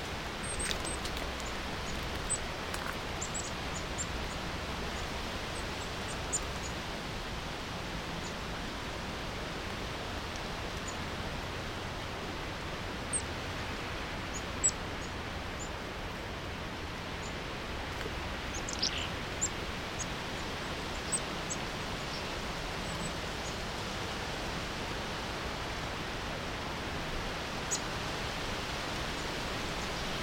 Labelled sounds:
Black-capped Chickadee (Poecile atricapillus)
- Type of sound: call